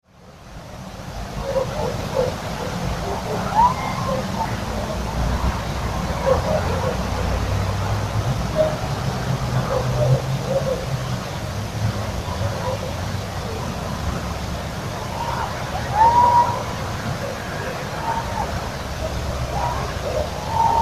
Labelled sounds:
Little Owl (Athene noctua)
- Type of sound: song
- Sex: male
- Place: Strelcha, Strelcha, Pazardzik, Bulgaria
- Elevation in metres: 480
- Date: 2015-12-12 17:33